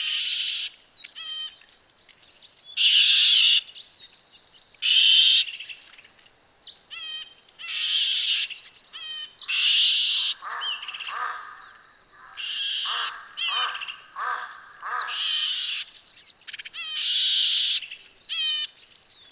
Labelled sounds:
Kashmir Nuthatch (Sitta cashmirensis)
- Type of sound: call